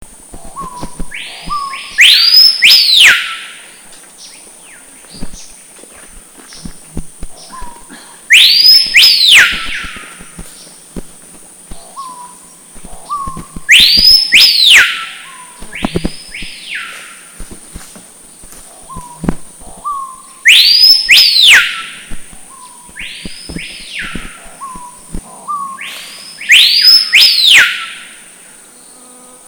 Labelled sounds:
Screaming Piha (Lipaugus vociferans)
- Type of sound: song
- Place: Cujubim, Rondônia, Brazil
- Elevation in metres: 110
- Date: 2014-11-05 06:30
- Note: FCF1185 - Fonoteca Casa da Floresta